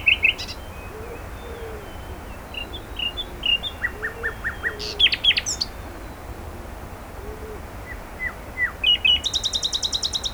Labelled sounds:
Common Nightingale (Luscinia megarhynchos)
- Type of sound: song